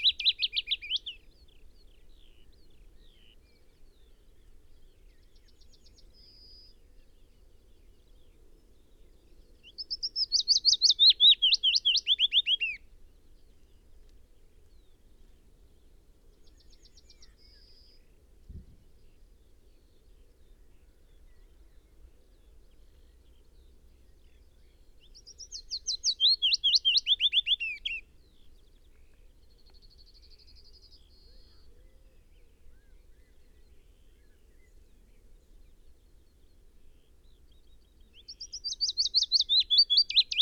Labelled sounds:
Willow Warbler (Phylloscopus trochilus)
- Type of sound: song